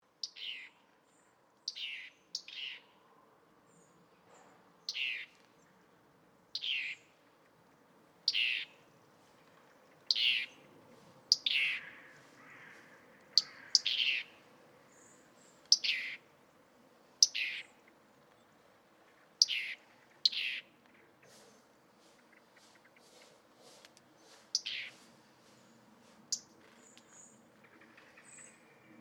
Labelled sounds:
European Robin (Erithacus rubecula)
- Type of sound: call
- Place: Chassey, Côte-d'Or, Bourgogne-Franche-Comté, France
- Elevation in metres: 311
- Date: 2018-11-18 11:00